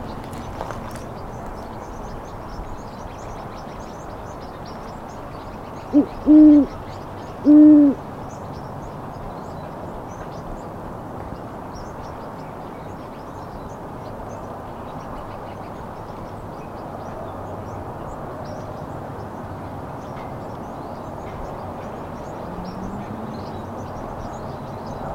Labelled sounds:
Great Horned Owl (Bubo virginianus)
- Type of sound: song